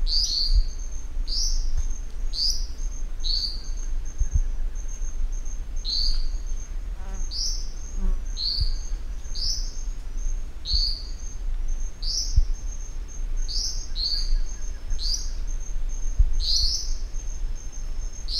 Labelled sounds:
Yellow-olive Flatbill (Tolmomyias sulphurescens)
- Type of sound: song